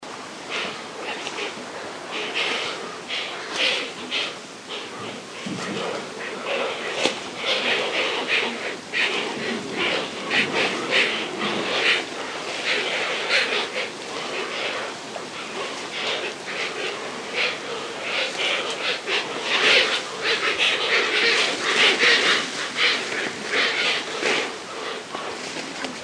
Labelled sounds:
Hoatzin (Opisthocomus hoazin)
- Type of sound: call
- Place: Rio Araguaia, Parque Estadual do Cantão, Pium, Tocantins, Brazil
- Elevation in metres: 165
- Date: 1999-08-28 16:00
- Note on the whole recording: DCB 267-12, at least thirty